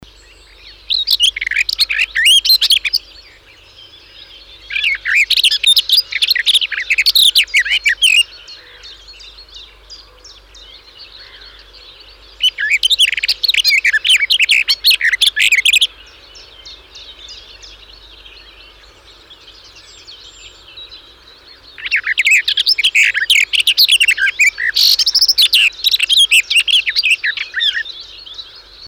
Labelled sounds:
Garden Warbler (Sylvia borin)
- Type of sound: song
- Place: Elferinkshave, Haaksbergen, Overijssel, Netherlands
- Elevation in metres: 40
- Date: 2020-04-27 08:19